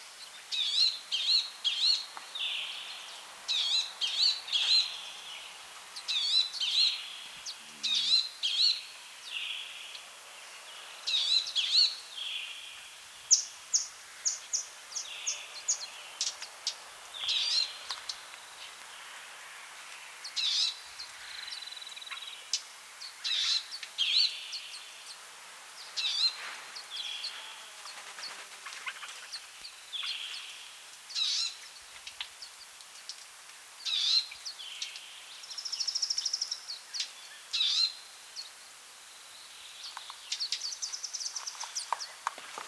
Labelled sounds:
Palestine Sunbird (Cinnyris osea)